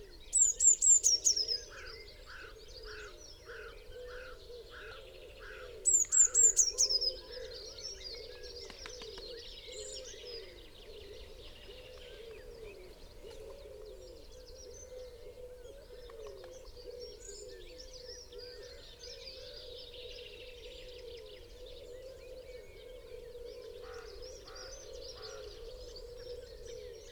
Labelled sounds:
Eurasian Blue Tit (Cyanistes caeruleus)
- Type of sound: call